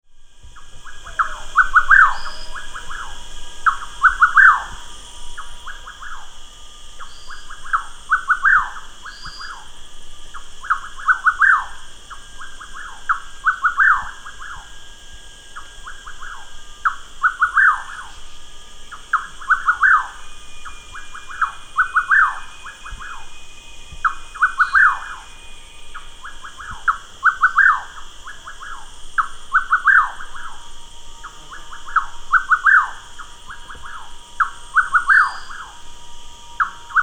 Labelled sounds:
Rufous Nightjar (Antrostomus rufus)
- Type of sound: song
- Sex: male
- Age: adult
- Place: Lençois, Bahia. Road to Remanso, Brazil
- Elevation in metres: 480
- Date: 2019-12-03 18:30